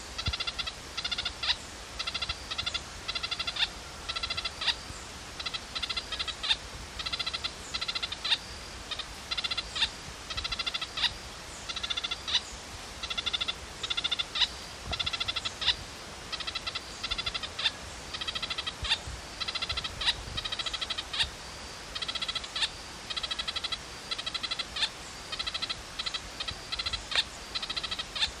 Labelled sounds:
Rufous-capped Spinetail (Synallaxis ruficapilla)
- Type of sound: call
- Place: Brusque - Santa Catarina State, Brazil
- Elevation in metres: 40
- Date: 2011-09-23